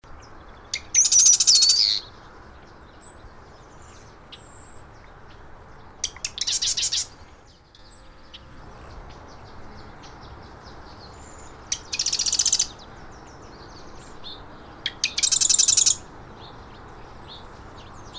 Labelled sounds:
Marsh Wren (Cistothorus palustris)
- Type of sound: song
- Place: Swan Lake, Victoria, Vancouver Island, BC, Canada
- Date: 2012-07-11 06:08